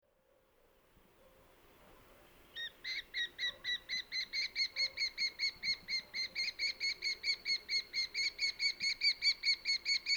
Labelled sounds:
Common Kestrel (Falco tinnunculus)
- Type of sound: begging call
- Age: juvenile
- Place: Atnsjomyrene, Rondane National Park, County of Hedmark, Norway
- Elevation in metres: 750
- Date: 2013-07-19 08:30